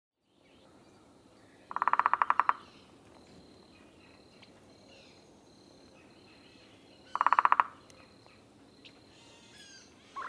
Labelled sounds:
Downy Woodpecker (Dryobates pubescens)
- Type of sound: drumming
- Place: Pine Island Conservation Area, Merritt Island, Florida, United States
- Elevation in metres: 0
- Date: 2014-03-10 08:10